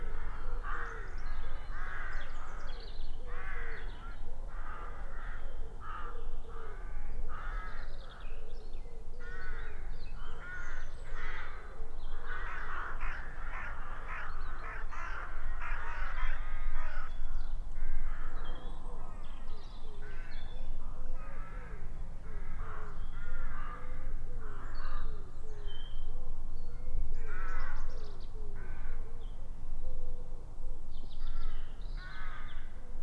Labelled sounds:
Rook (Corvus frugilegus)
- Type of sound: call
- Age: adult
- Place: Arrondissement d'Abbeville (near Coulonvillers), Somme, Hauts-de-France, France
- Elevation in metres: 70
- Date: 2021-03-09 18:45